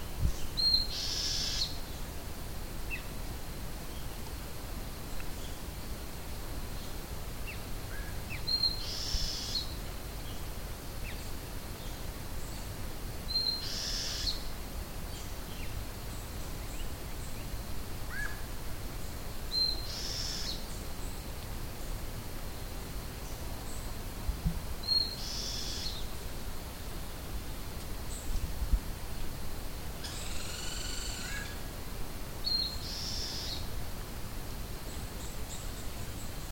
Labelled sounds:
Ochre-rumped Antbird (Drymophila ochropyga)
- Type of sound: song